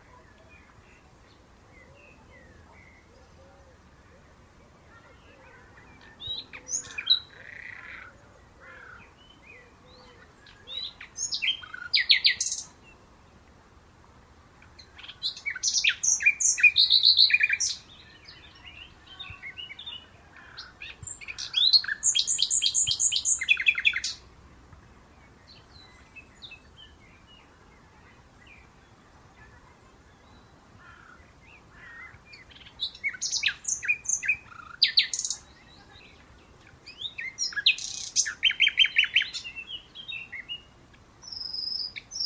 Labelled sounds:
Common Nightingale (Luscinia megarhynchos)
- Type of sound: song